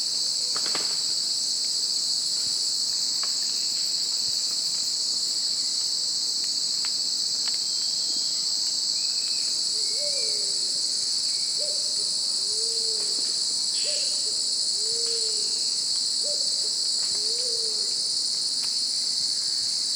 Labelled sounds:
Pale-vented Pigeon (Patagioenas cayennensis)
- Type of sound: song